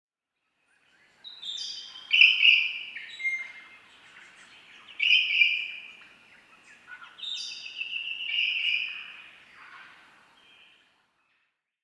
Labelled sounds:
Grey Currawong (Strepera versicolor)
- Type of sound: call
- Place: Newnes Plateau, New South Wales, Australia
- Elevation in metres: 900
- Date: 2013-10-26 09:30